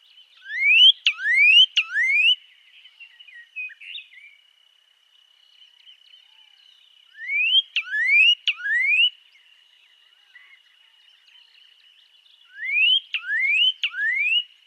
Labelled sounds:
Pyrrhuloxia (Cardinalis sinuatus)
- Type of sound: song